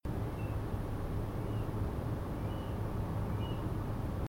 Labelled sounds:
Eurasian Stone-curlew (Burhinus oedicnemus)
- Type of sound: flight call
- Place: Châlons-en-Champagne, Marne, Grand Est, France
- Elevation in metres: 80
- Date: 2018-09-26 23:30